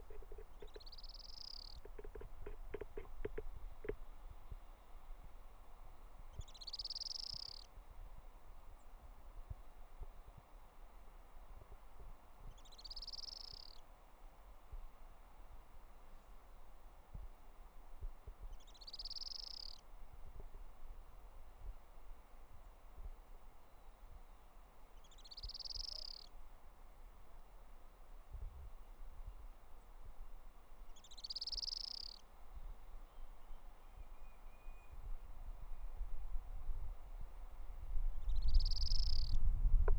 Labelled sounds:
Streak-backed Canastero (Asthenes wyatti)
- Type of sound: song